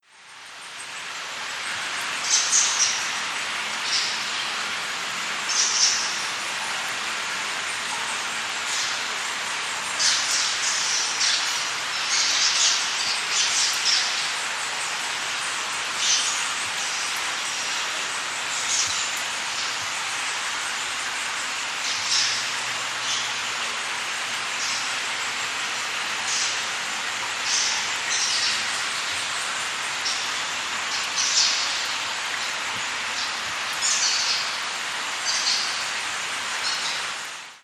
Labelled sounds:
Plume-toed Swiftlet (Collocalia affinis)
- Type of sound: call
- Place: Bukit Timah Nature Reserve, Singapore
- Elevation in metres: 50
- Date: 2019-06-02 16:00